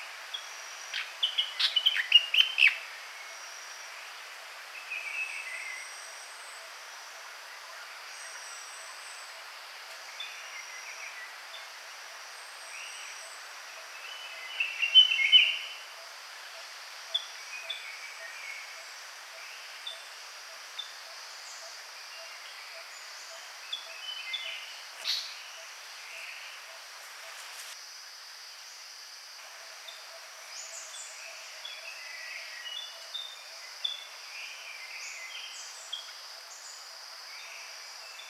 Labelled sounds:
Philippine Pied Fantail (Rhipidura nigritorquis)
- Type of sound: song